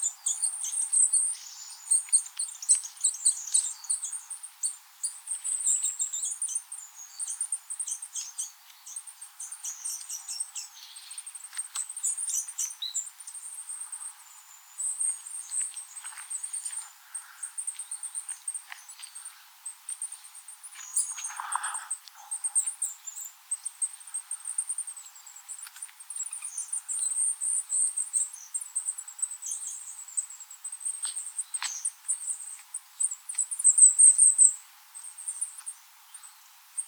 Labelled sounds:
Eurasian Nuthatch (Sitta europaea)